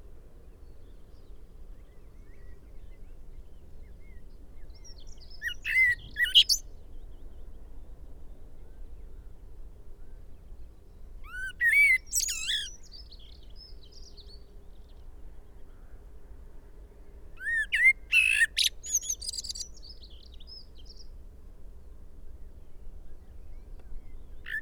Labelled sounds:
Common Blackbird (Turdus merula)
- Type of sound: song